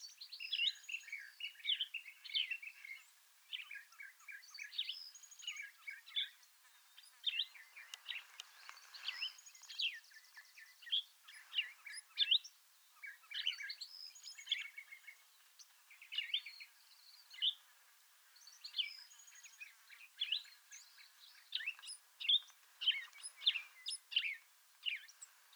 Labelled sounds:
Grey Vireo (Vireo vicinior)
- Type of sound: song